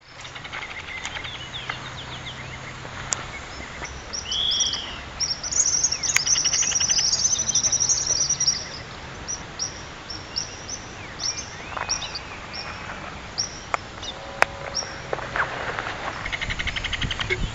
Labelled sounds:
Ringed Kingfisher (Megaceryle torquata)
- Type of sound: alarm call
- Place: Bachaquero, Venezuela
- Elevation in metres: 0
- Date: 2011-03-16 09:25